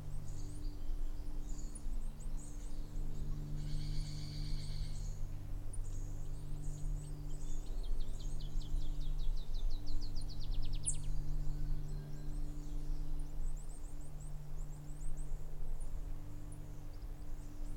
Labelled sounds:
Grey-browed Brushfinch (Arremon assimilis)
- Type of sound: call